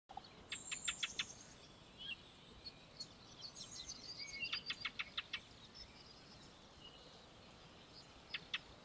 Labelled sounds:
Ring Ouzel (Turdus torquatus)
- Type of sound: call
- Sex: male
- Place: Oder-Spree (near Storkow (Mark)), Brandenburg, Germany
- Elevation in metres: 40
- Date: 2019-04-26 05:55